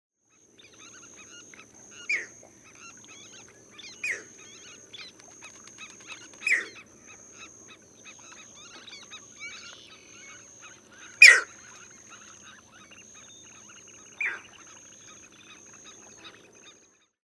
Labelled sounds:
Green Heron (Butorides virescens)
- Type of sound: flight call
- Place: Peacocks Pocket Road, Merritt Island National Wildlife Refuge, Florida, United States
- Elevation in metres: 0
- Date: 2014-06-05 07:51